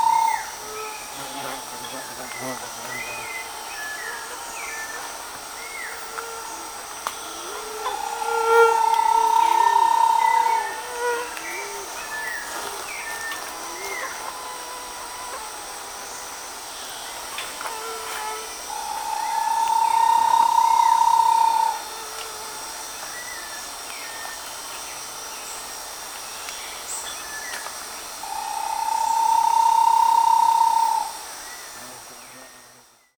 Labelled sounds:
Bahia Tapaculo (Eleoscytalopus psychopompus)
- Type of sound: canto